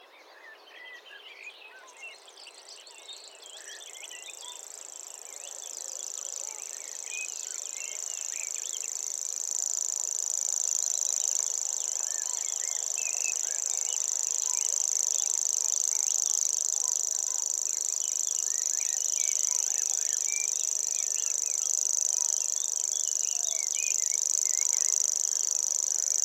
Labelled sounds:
Common Grasshopper Warbler (Locustella naevia)
- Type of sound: song
- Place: Chablais de Cudrefin, VD, Switzerland
- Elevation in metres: 420
- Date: 2018-04-25 06:30